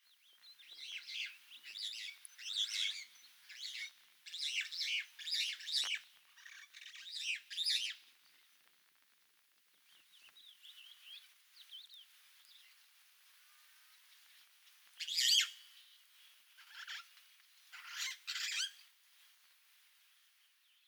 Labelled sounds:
Long-tailed Glossy Starling (Lamprotornis caudatus)
- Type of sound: call
- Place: Guereo, Thiès, Senegal
- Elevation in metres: 2
- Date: 2016-03-19 08:15